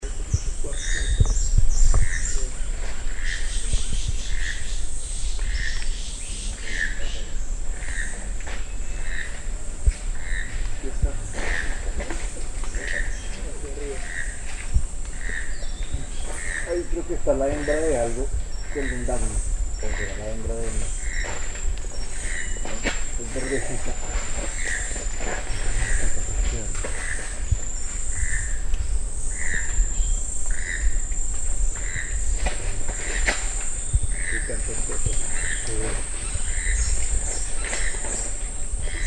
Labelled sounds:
Choco Toucan (Ramphastos brevis)
- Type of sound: song
- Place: Bahía Solano, Choco, Colombia
- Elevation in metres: 70
- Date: 2012-11-22 07:00